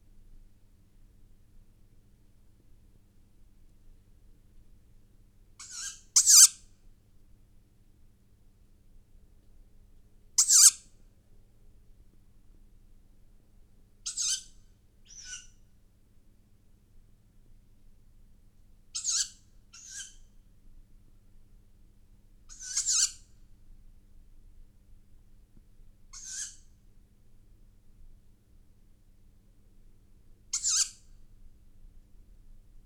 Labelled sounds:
Tawny Owl (Strix aluco)
- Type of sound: call